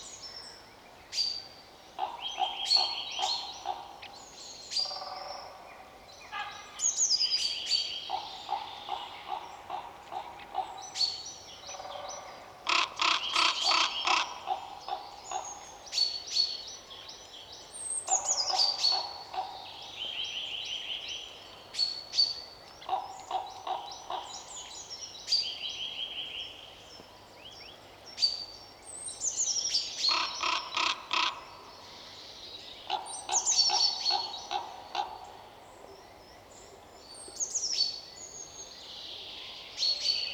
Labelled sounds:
Northern Raven (Corvus corax)